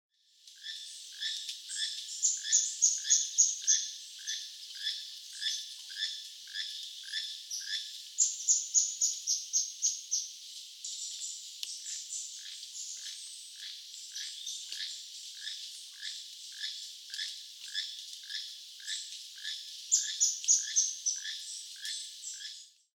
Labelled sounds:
Checker-throated Stipplethroat (Epinecrophylla fulviventris)
- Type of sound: song
- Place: Cerro Azul area, Panama
- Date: 2015-02-23 9:00